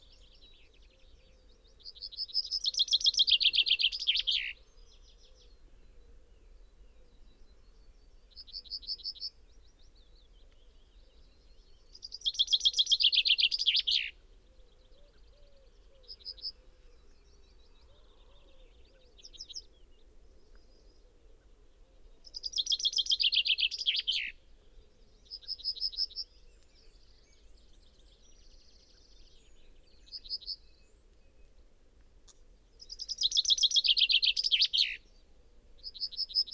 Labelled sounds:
Common Chaffinch (Fringilla coelebs)
- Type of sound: song
- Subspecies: coelebs
- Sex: male
- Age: adult
- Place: Ryedale District (near Helperthorpe), North Yorkshire, England, United Kingdom
- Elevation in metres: 80
- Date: 2020-05-28 06:44